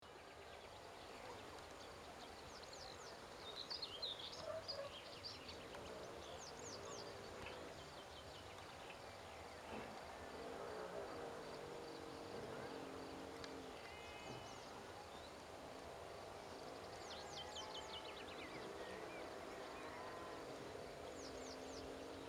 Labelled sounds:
Common Whitethroat (Curruca communis)
- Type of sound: song
- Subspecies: communis
- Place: Toky, Pidvolochys'kyi district, Ternopil's'ka oblast, Ukraine
- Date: 2021-06-27 20:47